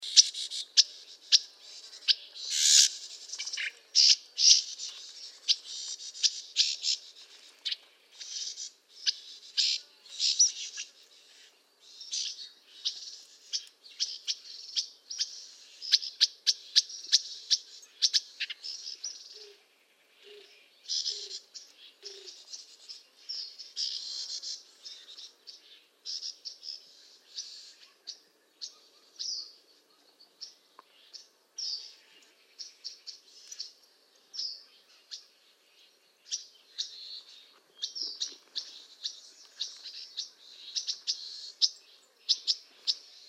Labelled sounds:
Bewick's Wren (Thryomanes bewickii)
- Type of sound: call
- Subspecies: eremophilus
- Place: San Bernardino National Wildlife Refuge, Cochise County, Arizona, United States
- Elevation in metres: 1100
- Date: 2020-06-21 07:38
- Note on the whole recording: at least two birds mobbing a Greater Roadrunner